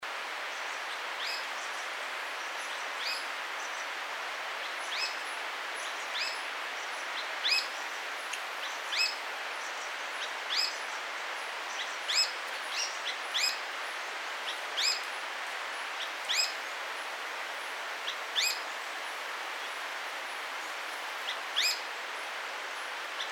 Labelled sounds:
Azara's Spinetail (Synallaxis azarae)
- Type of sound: song
- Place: Huancabamba, Piura, Peru
- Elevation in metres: 2300
- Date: 2014-06-12 08:30
- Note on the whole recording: Natural vocalizations from an unseen pair about 2-3m up in subtropical woodland along road